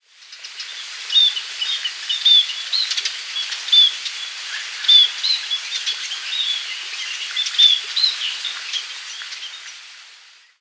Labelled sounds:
Scaly-breasted Munia (Lonchura punctulata)
- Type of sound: call, song
- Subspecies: topela
- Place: Pha Chang Park, Wiang Chai District, Chiang Rai, Thailand
- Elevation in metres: 400
- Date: 2023-04-10 13:52